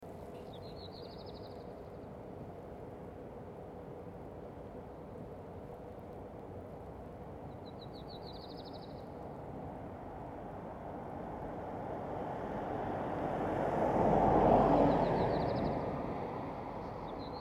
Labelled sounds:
Black Redstart (Phoenicurus ochruros)
- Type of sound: song
- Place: Gothenburg, Göteborg, Västra Götalands län, Sweden
- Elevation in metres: 0
- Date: 2017-05-28 16:25
- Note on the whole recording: Edit from 1.56 min recording, changed intervals. Recorded sitting at a industrial lamppost, cloudy weather after rain